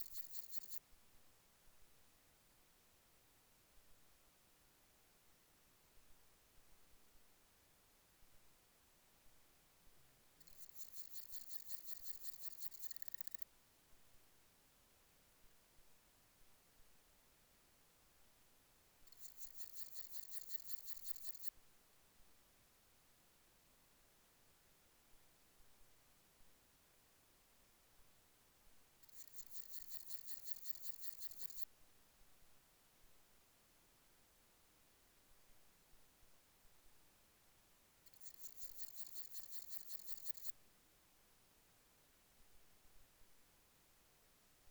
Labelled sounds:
Panaitoliko Greek Bush-cricket (Parnassiana panaetolikon)
- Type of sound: calling song